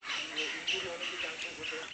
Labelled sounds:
White-throated Kingfisher (Halcyon smyrnensis)
- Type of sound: flight call
- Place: Mumbai, Mumbai Suburban, Maharashtra, India
- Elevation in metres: 60
- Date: 2016-03-27 08:00